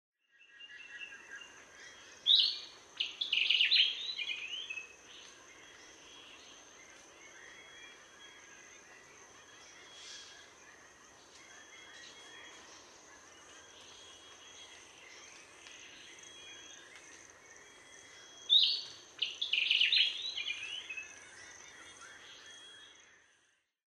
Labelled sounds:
Sombre Greenbul (Andropadus importunus)